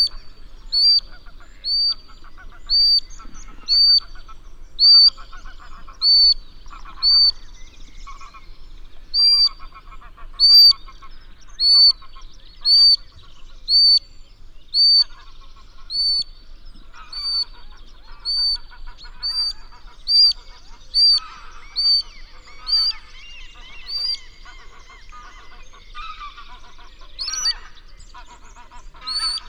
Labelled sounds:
Common Sandpiper (Actitis hypoleucos)
- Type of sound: call